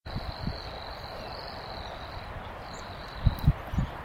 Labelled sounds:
Savi's Warbler (Locustella luscinioides)
- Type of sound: song
- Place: Amsterdam, Amsterdam, Noord-Holland, Netherlands
- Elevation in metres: 0
- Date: 2013-04-12 13:30